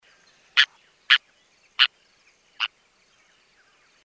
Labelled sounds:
African Darter (Anhinga rufa)
- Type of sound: song
- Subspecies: rufa
- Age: adult
- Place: Lundazi, Eastern Province, Zambia
- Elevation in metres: 550
- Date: 1965-10-23 10:00